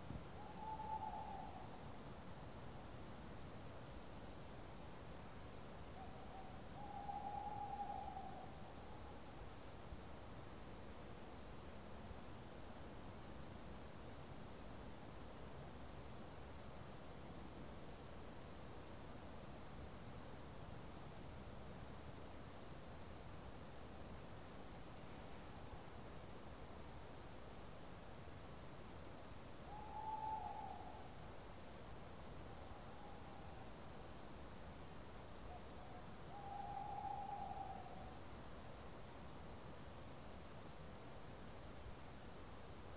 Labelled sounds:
Tawny Owl (Strix aluco)
- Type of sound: song